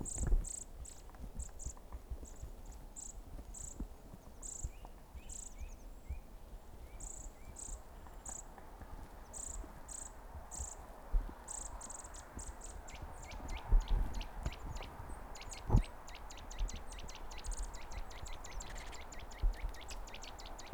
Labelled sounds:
Eurasian Nuthatch (Sitta europaea)
- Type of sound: call
- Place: Hjälstaviken, Enköping, Sweden
- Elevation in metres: 0
- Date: 2021-01-29 10:30
- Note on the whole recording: Two types of calls in the same individual, "srrri" in the first part and in the second part (00:12) perhaps "check"